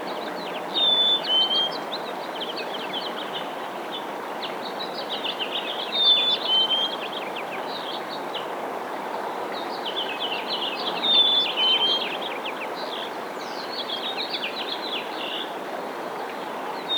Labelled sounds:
Black-capped Chickadee (Poecile atricapillus)
- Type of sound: call